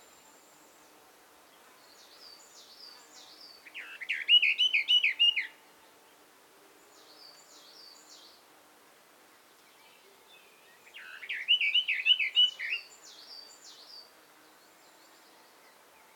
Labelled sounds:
Western Orphean Warbler (Curruca hortensis)
- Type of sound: song